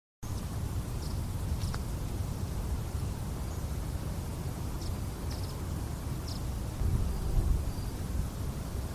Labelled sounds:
Slender Sheartail (Doricha enicura)
- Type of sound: song
- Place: Carretera hacia laguna El Pedregal, Honduras
- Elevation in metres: 1500
- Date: 2019-07-15 07:00